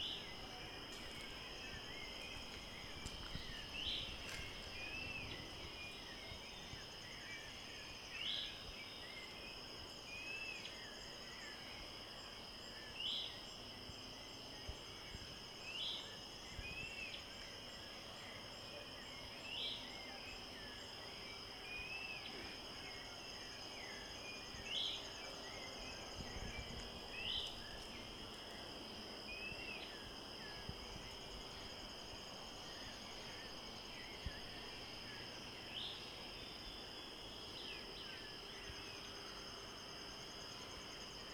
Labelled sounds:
Fuscous Flycatcher (Cnemotriccus fuscatus)
- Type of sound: dawn song